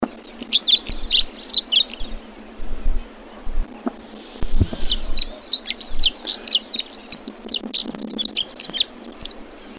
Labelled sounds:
Brown-chested Martin (Progne tapera)
- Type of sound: call
- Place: Garça, São Paulo, Brazil
- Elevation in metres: 650
- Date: 2010-10-31 10:00